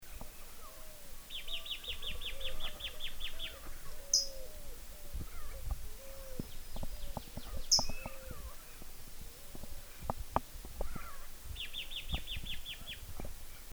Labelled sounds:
Fuscous Flycatcher (Cnemotriccus fuscatus)
- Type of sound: song
- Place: Selvíria, Mato Grosso do Sul, Brazil
- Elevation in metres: 360
- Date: 2012-07-03 06:30
- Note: FNJV 29400 - Casa da Floresta